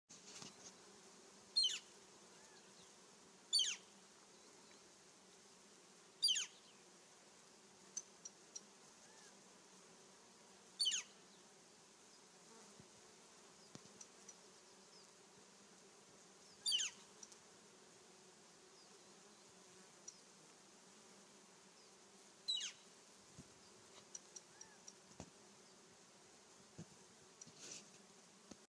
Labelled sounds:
Gilded Flicker (Colaptes chrysoides)
- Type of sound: call
- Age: juvenile
- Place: Bouse, La Paz County, Arizona, United States
- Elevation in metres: 240
- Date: 2015-05-30 05:30
- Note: This was a juvenile sitting atop a mesquite tree about 25 ft from me. Unmodified, temps about 90f and sunny. The adults were heard on a nearby hillside with saguaros where they likely nested